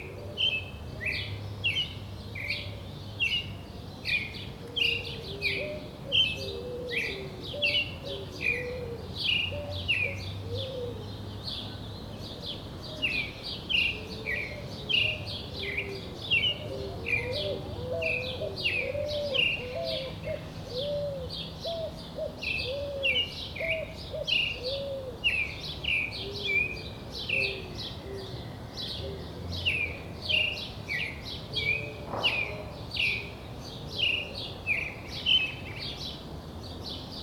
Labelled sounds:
Creamy-bellied Thrush (Turdus amaurochalinus)
- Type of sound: song
- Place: Rosario, Santa Fe, Argentina
- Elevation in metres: 30
- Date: 2021-09-19 07:00
- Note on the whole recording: Zona urbana